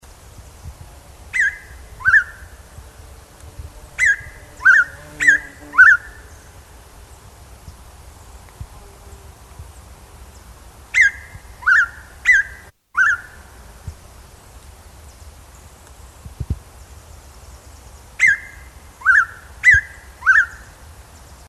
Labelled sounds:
Giant Laughingthrush (Ianthocincla maxima)
- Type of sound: call
- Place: Bei Zha Forest Reserve, Qinghai, China
- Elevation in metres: 3950
- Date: 2005-06-18